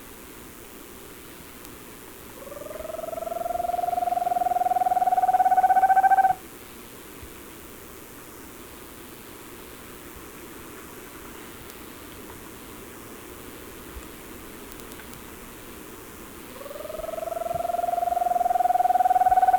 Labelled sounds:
Undulated Antpitta (Grallaria squamigera)
- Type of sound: song